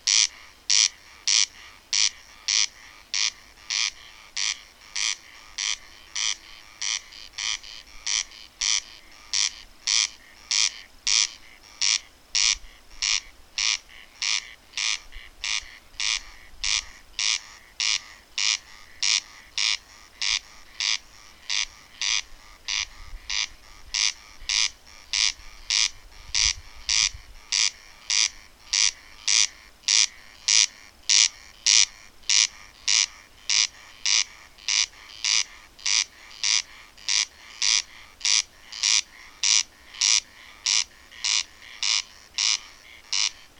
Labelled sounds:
Corn Crake (Crex crex)
- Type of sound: song